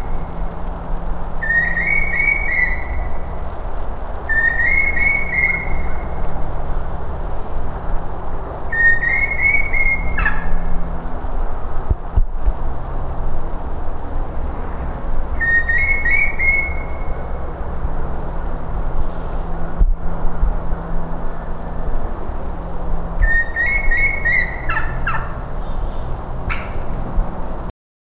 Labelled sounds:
Wild Turkey (Meleagris gallopavo)
- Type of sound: call